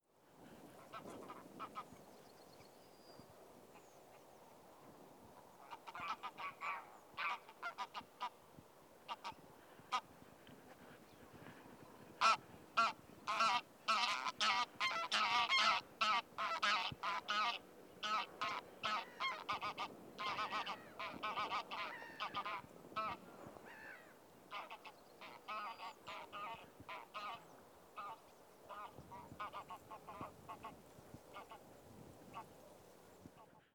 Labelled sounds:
Greylag Goose (Anser anser)
- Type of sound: call
- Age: adult
- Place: Gmina Pakość (near Dobieszewice), Powiat inowrocławski, kujawsko-pomorskie, Poland
- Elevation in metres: 80
- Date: 2020-03-30 08:00
- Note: Two birds in flight